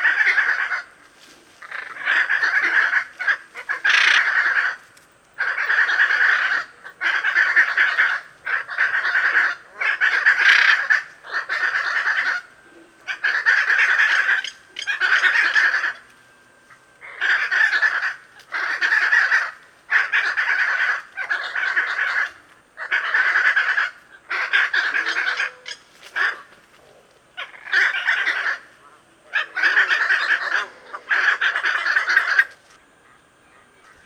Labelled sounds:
Hyacinth Macaw (Anodorhynchus hyacinthinus)
- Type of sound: call